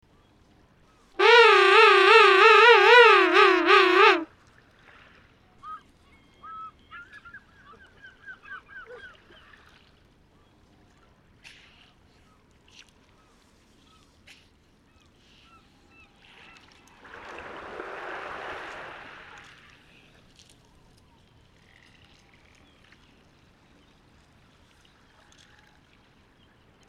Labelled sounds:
King Penguin (Aptenodytes patagonicus)
- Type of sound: song
- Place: Grytviken, South Georgia, United Kingdom
- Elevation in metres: 0
- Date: 2015-02-12 16:00
- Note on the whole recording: natural vocalization; song from one of seven birds at close range on a gravel beach. While singing the bird would lift its head straight into the air, stand taller than usual, and hold its wings out slightly